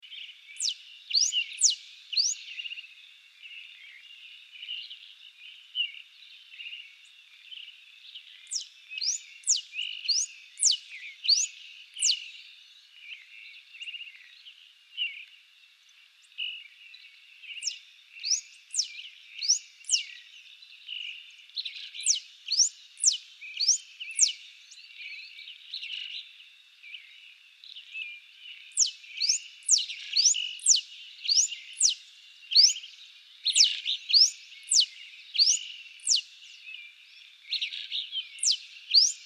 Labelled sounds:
Blue-and-yellow Tanager (Rauenia bonariensis)
- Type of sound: dawn song
- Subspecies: composita
- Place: Reserva Paraba Frente Roja (Armonia), Departamento de Cochabamba, Bolivia
- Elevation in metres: 1500
- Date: 2021-11-20 05:06